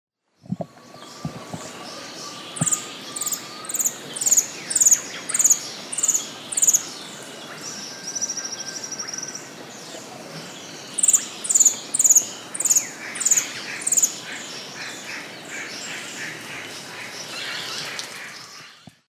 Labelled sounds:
Sapphire-spangled Emerald (Chionomesa lactea)
- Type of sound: song
- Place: Villa Carmen Research Station, Peru
- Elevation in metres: 500
- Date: 2019-08-08 06:00
- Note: Natural dawn song from an unseen bird (different from XC493465) about 5m up in second growth edge by cabins